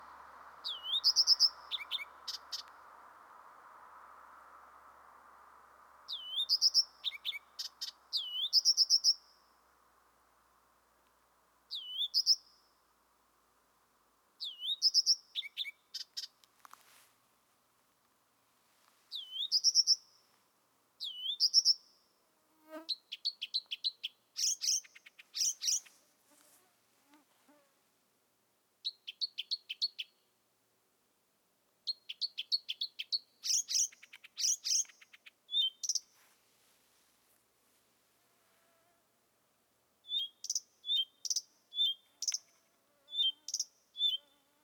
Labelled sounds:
Blyth's Reed Warbler (Acrocephalus dumetorum)
- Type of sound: song
- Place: Nolgård, Hammarö Municipality, Värmlands län, Sweden
- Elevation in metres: 50
- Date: 2021-06-07 23:20